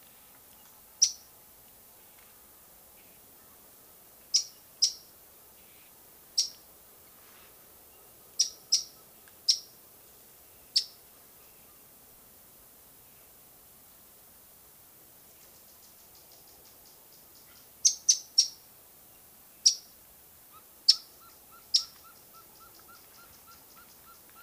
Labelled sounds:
Verdin (Auriparus flaviceps)
- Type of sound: call